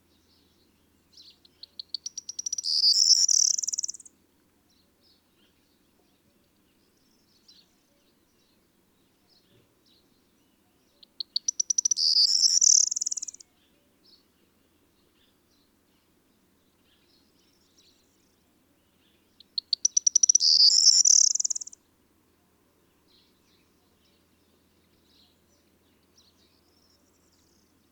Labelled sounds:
Corn Bunting (Emberiza calandra)
- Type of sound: song